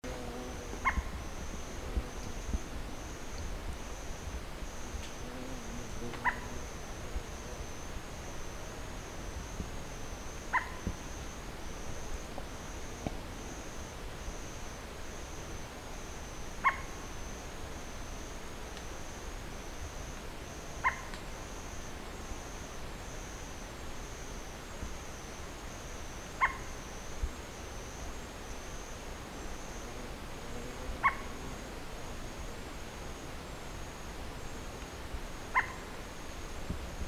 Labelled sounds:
Pompadour Cotinga (Xipholena punicea)
- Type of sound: song
- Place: Comodoro, Mato Grosso, Brazil
- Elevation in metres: 650
- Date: 2014-03-21 09:00